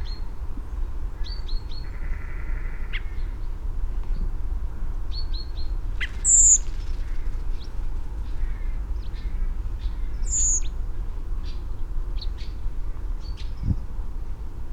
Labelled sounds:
Redwing (Turdus iliacus)